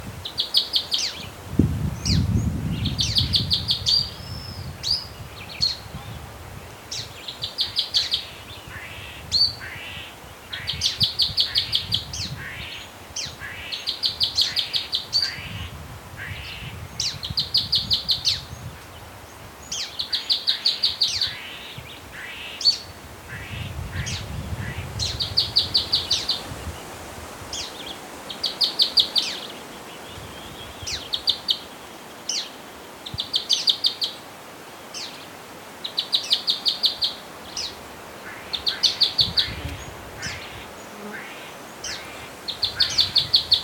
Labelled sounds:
Chaco Earthcreeper (Tarphonomus certhioides)
- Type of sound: call
- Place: Blumental, Teniente Primero Manuel Irala Fernández, Presidente Hayes, Paraguay
- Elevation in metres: 110
- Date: 2014-09-21 08:30